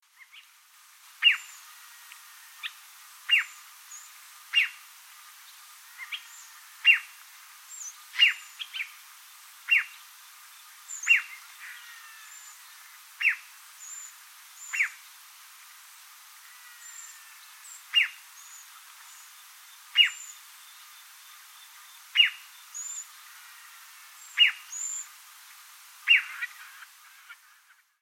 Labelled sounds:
Black-backed Puffback (Dryoscopus cubla)
- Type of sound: call
- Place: Shaw Park, Bathurst District, Eastern Cape, South Africa
- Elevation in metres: 70
- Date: 2017-02-04 06:50